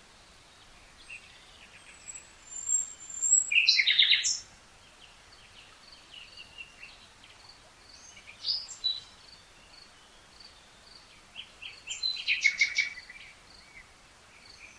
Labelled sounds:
Common Nightingale (Luscinia megarhynchos)
- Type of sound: song